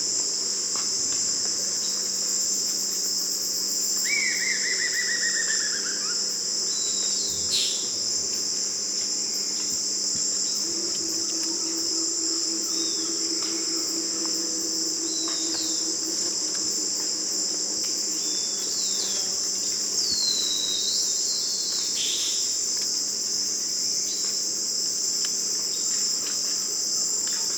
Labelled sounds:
Black-girdled Barbet (Capito dayi)